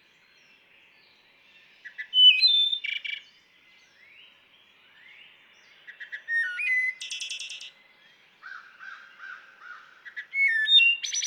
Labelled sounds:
Wood Thrush (Hylocichla mustelina)
- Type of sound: dawn song